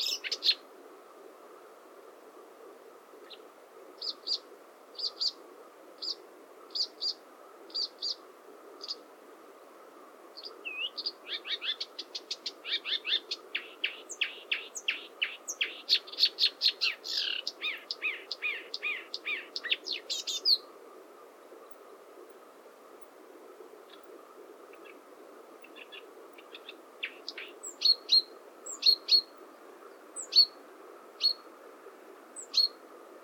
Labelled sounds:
Marsh Warbler (Acrocephalus palustris)
- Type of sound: song